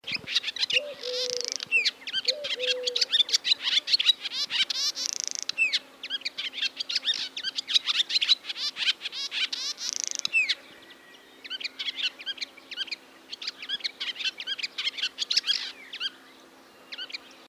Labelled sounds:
Barn Swallow (Hirundo rustica)
- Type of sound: song
- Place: Otok Pag, Vlašići and environment, Croatia
- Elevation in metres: 10
- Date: 2022-05-23 19:31